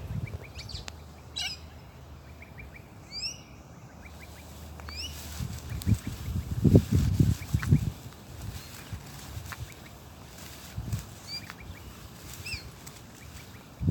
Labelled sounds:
Galah (Eolophus roseicapilla)
- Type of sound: alarm call